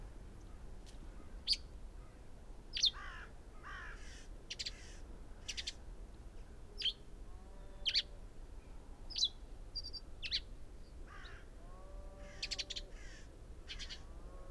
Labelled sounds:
Eurasian Tree Sparrow (Passer montanus)
- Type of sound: call
- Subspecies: montanus
- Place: Ryedale District (near West Lutton), North Yorkshire, England, United Kingdom
- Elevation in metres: 100
- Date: 2022-01-18 08:32